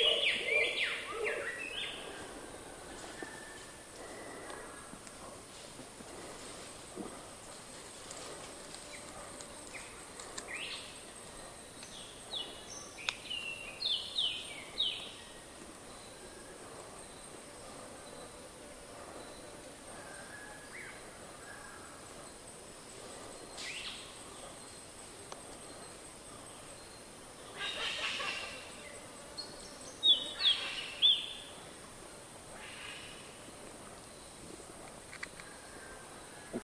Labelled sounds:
Oriole Whistler (Pachycephala orioloides)
- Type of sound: call